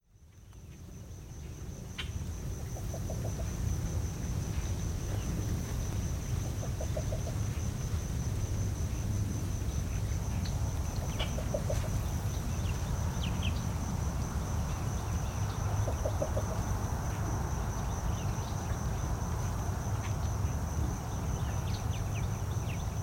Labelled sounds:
Least Bittern (Ixobrychus exilis)
- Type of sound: call
- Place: Skidaway Island, Chatham County, GA USA, United States
- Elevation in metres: 0
- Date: 2017-05-31 08:30